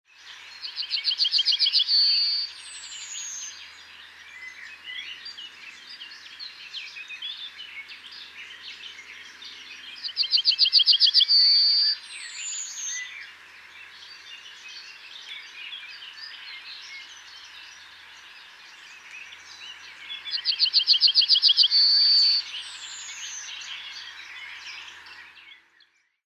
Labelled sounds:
Yellowhammer (Emberiza citrinella)
- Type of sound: song
- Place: Gmina Zakliczyn (near Zakliczyn), tarnowski, Małopolskie, Poland
- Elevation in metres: 220
- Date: 2022-05-08 12:00